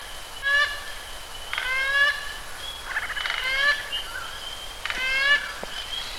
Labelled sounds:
Black-billed Mountain Toucan (Andigena nigrirostris)
- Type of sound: call
- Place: Dinira National Park, Lara, Venezuela
- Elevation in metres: 2400
- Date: 2000-07-23 08:00
- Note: ID certainty 100%. (Archiv. tape 111 side B track 10 seq. A)